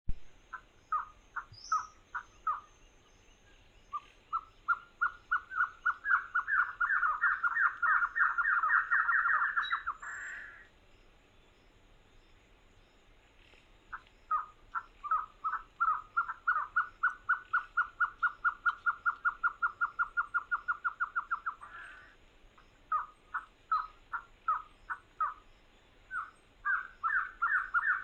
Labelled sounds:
Manu Antbird (Cercomacra manu)
- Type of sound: song
- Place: Tapirapéaquiri National Park - Marabá - Pará - Braíl, Brazil
- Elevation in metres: 180
- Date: 2017-05-13 12:30